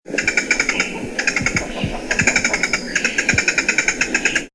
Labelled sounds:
Rufous-and-white Wren (Thryophilus rufalbus)
- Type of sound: call
- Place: Santa Rosa National Park, Costa Rica
- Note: ticks, number varies, many other calls exist